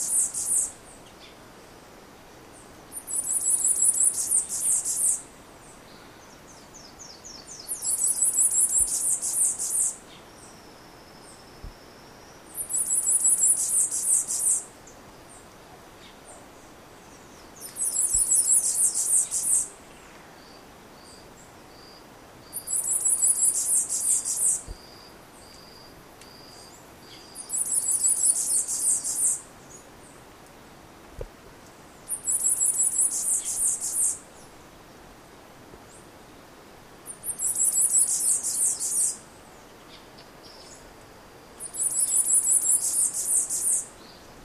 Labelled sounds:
Bananaquit (Coereba flaveola)
- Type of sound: song